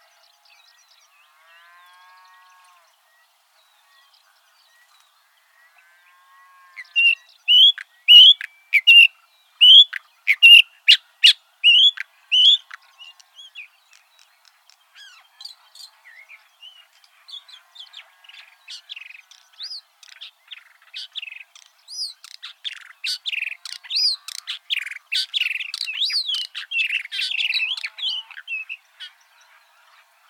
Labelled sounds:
Ant-eating Chat (Myrmecocichla formicivora)
- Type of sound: song
- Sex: female, male
- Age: adult
- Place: City of Matlosana (near Klerksdorp), Southern DC, North West, South Africa
- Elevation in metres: 1400
- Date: 2021-01-05 06:30
- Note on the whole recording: First a Rufous-naped Lark sings on fence post next to road. The he is chased away by Ant-eating Chats who proceed with their display calls